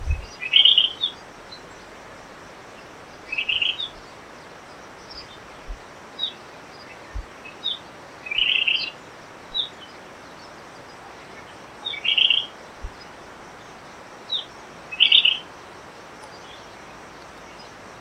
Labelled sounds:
Crested Finchbill (Spizixos canifrons)
- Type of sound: call, song
- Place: Khonoma, Nagaland, India
- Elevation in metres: 2600
- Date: 2019-10-29 10:31